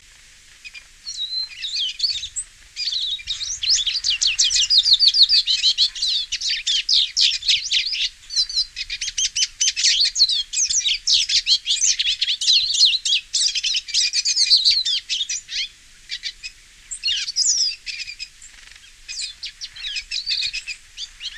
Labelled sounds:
Lesser Goldfinch (Spinus psaltria)
- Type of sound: song
- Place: Madera Canyon area, AZ, United States
- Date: 2007-02-16 07:45
- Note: ID certainty 100%. (Archiv. tape 500 side A track 173 seq. A)